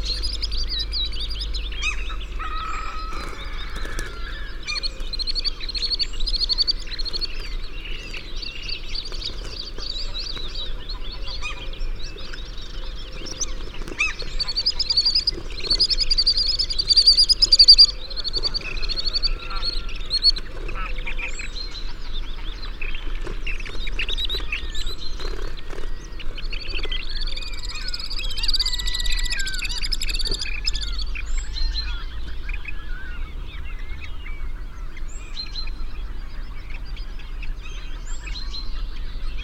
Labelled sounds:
Common Sandpiper (Actitis hypoleucos)